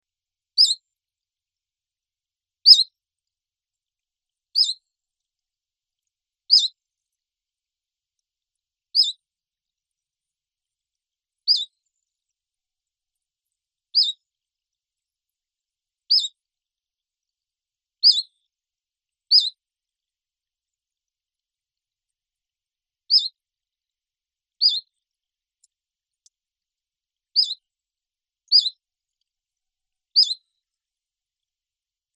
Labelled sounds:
Common Chiffchaff (Phylloscopus collybita)
- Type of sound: call
- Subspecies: abietinus
- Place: Gmina Kosakowo, pucki, pomorskie, Poland
- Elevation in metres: 0
- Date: 2017-10-01 15:30
- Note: sweeo